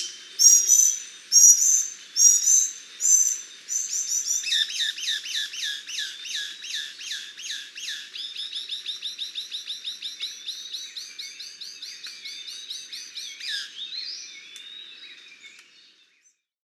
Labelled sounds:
Carmiol's Tanager (Chlorothraupis carmioli)
- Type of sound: song